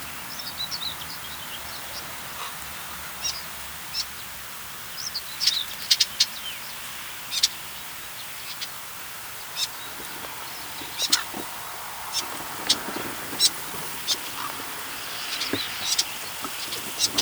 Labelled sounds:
Common Whitethroat (Curruca communis)
- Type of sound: begging call
- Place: Kandiküla, Tartu City, Tartu maakond, Estonia
- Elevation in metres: 60
- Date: 2020-07-05 05:00